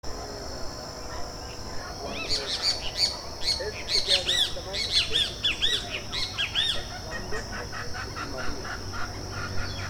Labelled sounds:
Great Kiskadee (Pitangus sulphuratus)
- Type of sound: alarm call
- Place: Chomes, Puntarenas, Costa Rica
- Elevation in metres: 0
- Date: 2017-01-24 06:00